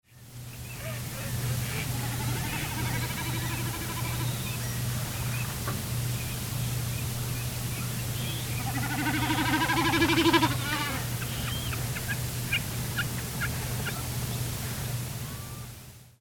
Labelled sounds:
Common Snipe (Gallinago gallinago)
- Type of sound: call, song
- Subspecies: gallinago
- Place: Aventofter Landstrasse, Germany
- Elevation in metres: 0
- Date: 2012-05-02 21:00